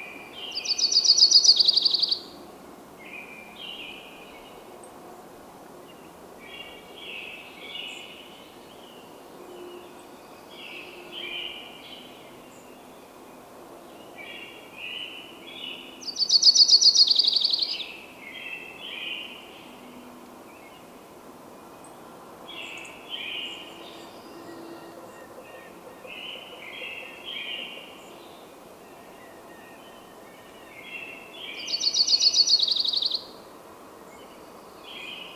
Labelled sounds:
Myrtle Warbler (Setophaga coronata)
- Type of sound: song